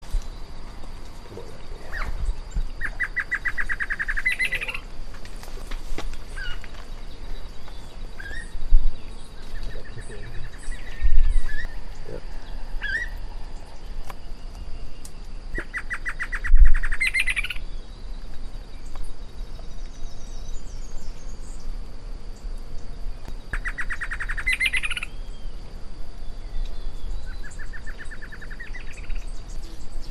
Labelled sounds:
Chapman's Antshrike (Thamnophilus zarumae)
- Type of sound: call, song
- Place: trail to Q.Shambo, Zona Reservada Laquipampa, Ferrenafe, Lambayeque, Peru
- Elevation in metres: 1300
- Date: 2013-06-11 9:00